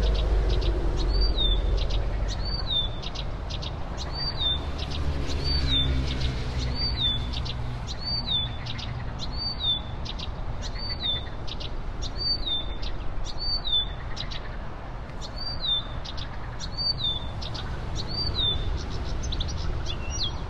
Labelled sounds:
Blyth's Reed Warbler (Acrocephalus dumetorum)
- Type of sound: song